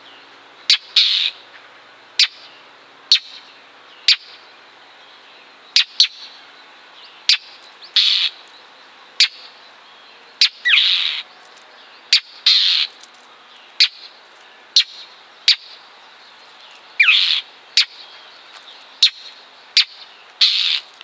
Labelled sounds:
Northern Mockingbird (Mimus polyglottos)
- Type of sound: call